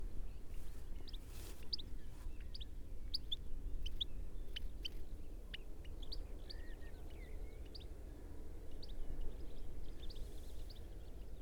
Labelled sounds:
European Goldfinch (Carduelis carduelis)
- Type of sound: flight call
- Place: Ryedale District (near West Heslerton), North Yorkshire, England, United Kingdom
- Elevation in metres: 170
- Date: 2016-05-09 07:04